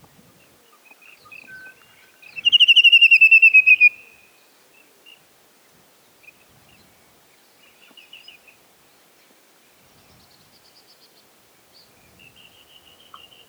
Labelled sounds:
Rufous Songlark (Cincloramphus mathewsi)
- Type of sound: song